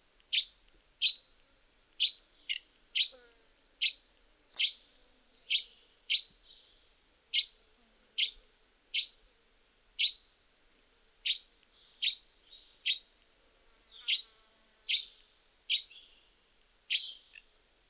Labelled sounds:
Plain Leaf Warbler (Phylloscopus neglectus)
- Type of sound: call